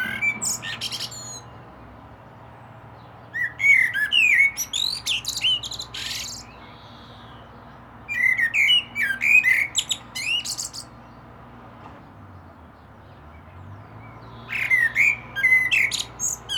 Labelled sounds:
Common Blackbird (Turdus merula)
- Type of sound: song